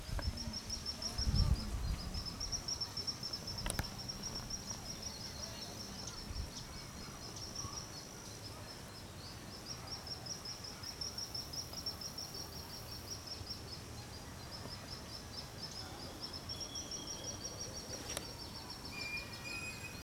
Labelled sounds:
Least Grebe (Tachybaptus dominicus)
- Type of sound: call
- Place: Guaimaca, Francisco Morazan, Honduras
- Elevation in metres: 800
- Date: 2012-11-18 14:30
- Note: Babies calling their parents